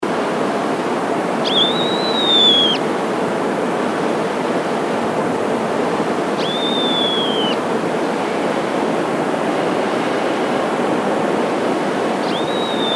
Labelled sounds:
Striated Earthcreeper (Geocerthia serrana)
- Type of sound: call
- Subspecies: serrana
- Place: Lima: near Pueblo Quichas north of Oyón, Peru
- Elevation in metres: 3980
- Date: 1987-02-24
- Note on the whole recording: Polylepis woodland